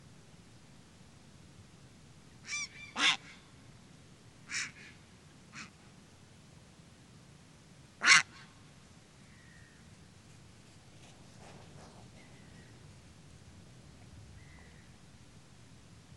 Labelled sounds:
Grey Heron (Ardea cinerea)
- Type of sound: nocturnal flight call
- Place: Ballyvoge, Cork, County Cork, Ireland
- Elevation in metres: 50
- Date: 2022-07-05 02:00